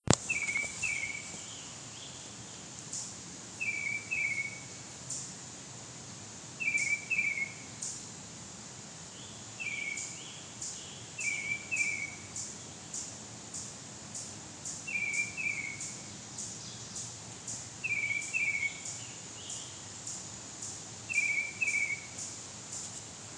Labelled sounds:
Tufted Titmouse (Baeolophus bicolor)
- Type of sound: burry, choppy, song
- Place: Millbury, Worcester, Massachusetts, United States
- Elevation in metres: 120
- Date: 2013-06-16 10:45
- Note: Chipmunks in background. Different song than what I'm used to hearing here for this bird